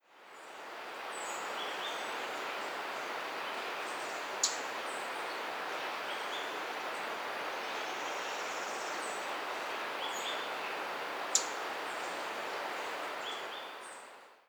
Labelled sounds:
Canada Warbler (Cardellina canadensis)
- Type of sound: call
- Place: Tandayapa Bird Lodge, Tandayapa Valley, Pichincha, Ecuador
- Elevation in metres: 1700
- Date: 2015-02-22 08:00
- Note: Same bird as XC217568. Sennheiser ME66 +FEL 3.5 MX + Sony M10; high-pass filter (2000Hz, 6dB)